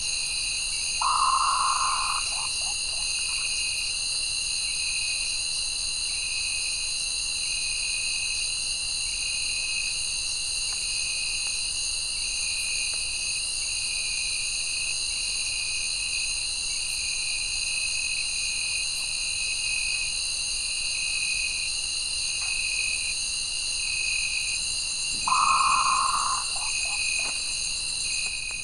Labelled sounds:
Northern Potoo (Nyctibius jamaicensis)
- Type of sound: song
- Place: La Pesca area, Tamaulipas, Mexico
- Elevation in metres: 0
- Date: 2000-06-09 17:00
- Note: ID certainty 100%. (Archiv. tape 105 side B track 7 seq. B)